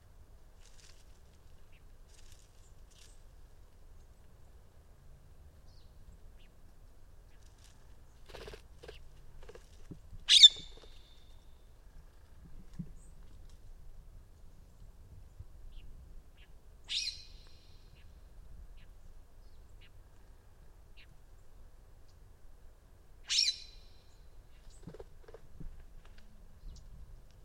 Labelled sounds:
Woodhouse's Scrub Jay (Aphelocoma woodhouseii)
- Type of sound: call